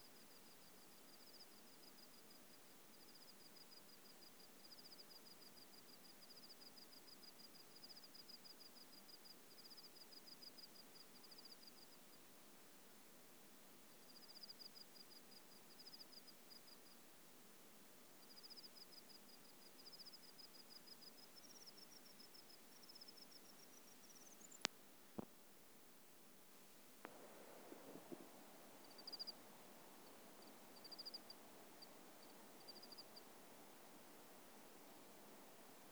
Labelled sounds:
Oceanic field cricket (Teleogryllus oceanicus)
- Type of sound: calling song